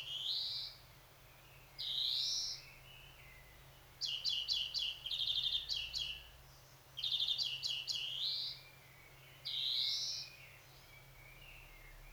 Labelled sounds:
European Greenfinch (Chloris chloris)
- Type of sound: song